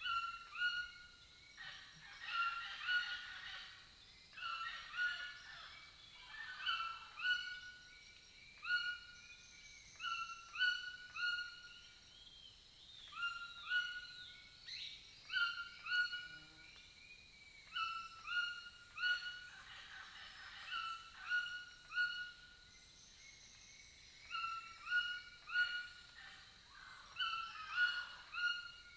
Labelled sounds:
White-throated Toucan (Ramphastos tucanus)
- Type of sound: song